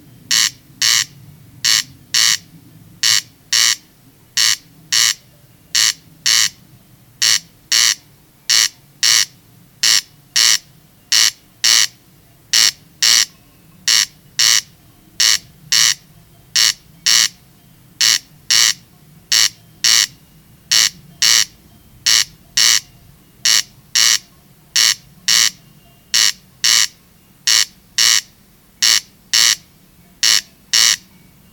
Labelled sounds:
Corn Crake (Crex crex)
- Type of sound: song